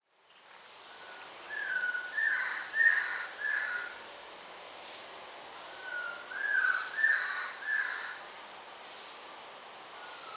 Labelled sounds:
Stork-billed Kingfisher (Pelargopsis capensis)
- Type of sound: song
- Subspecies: malaccensis
- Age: adult
- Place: Bukit Timah Nature Reserve, Singapore
- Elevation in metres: 50
- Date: 2024-02-01 09:00